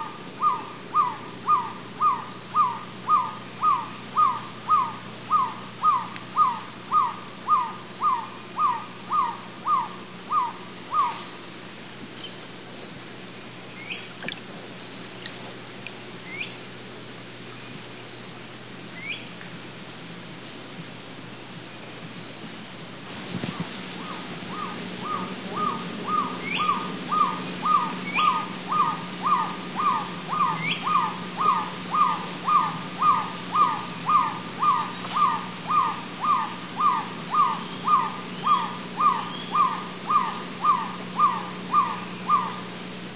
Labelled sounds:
Black-tailed Trogon (Trogon melanurus)